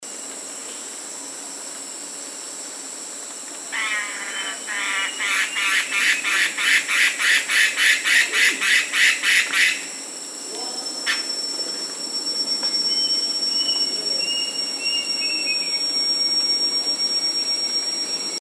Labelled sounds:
Black-and-red Broadbill (Cymbirhynchus macrorhynchos)
- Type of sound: song
- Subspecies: macrorhynchos
- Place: Rainforest Discovery Center, Sepilok, Sabah, Borneo, Malaysia
- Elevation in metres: 20
- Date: 2014-04-03 10:04